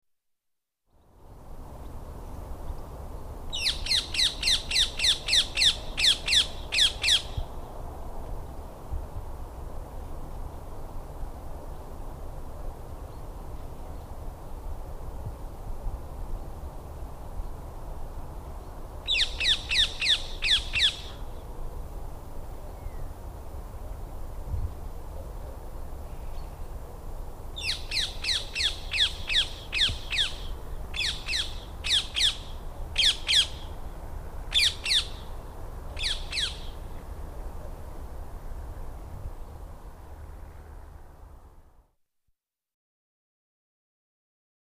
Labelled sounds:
Rose-ringed Parakeet (Psittacula krameri)
- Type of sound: call
- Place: Chobham, Surrey, United Kingdom
- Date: 2005-11-17 15:00